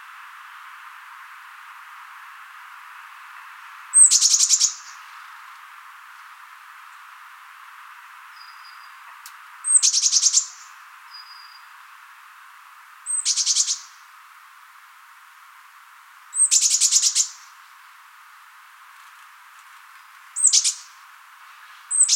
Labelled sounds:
Eurasian Blue Tit (Cyanistes caeruleus)
- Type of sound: call